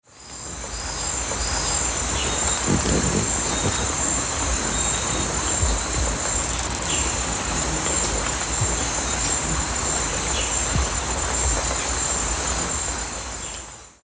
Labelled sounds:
Crowned Woodnymph (Thalurania colombica)
- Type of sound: call, wing noise, chase calls
- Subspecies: verticeps
- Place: Esmeraldas: Chispero, Río Cayapas, Ecuador
- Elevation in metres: 50